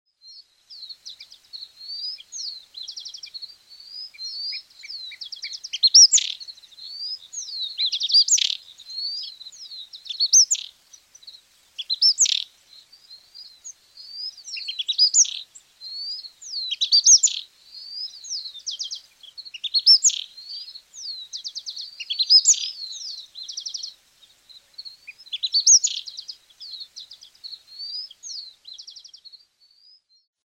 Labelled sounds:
Bearded Tachuri (Polystictus pectoralis)
- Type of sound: song
- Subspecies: pectoralis
- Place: Estancia Las Vinchucas_Altona_Tapalque_Buenos Aires, Argentina
- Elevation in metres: 50
- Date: 2004-01-02
- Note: At dawn. A bird making the display in flight 30 or 40 meters from the ground, without change of position by long periods of some minutes